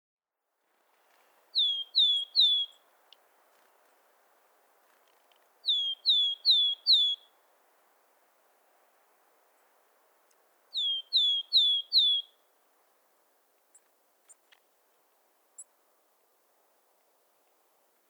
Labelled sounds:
Willow Tit (Poecile montanus)
- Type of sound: call, song
- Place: Høsbjør, Ringsaker, County of Hedmark, Norway
- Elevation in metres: 150
- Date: 2017-04-26 12:36